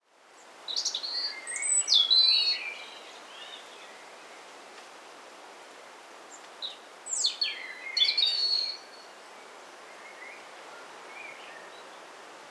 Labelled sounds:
European Robin (Erithacus rubecula)
- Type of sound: song
- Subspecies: rubecula
- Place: Salazac, Gard, Languedoc-Roussillon Midi-Pyrénées, France
- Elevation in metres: 260
- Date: 2016-06-09 21:15